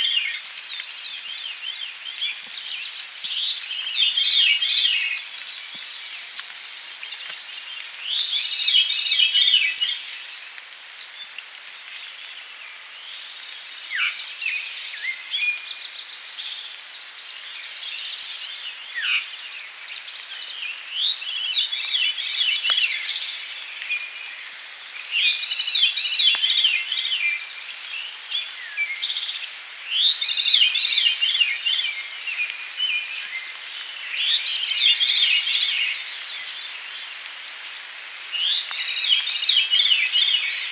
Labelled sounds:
Veery (Catharus fuscescens)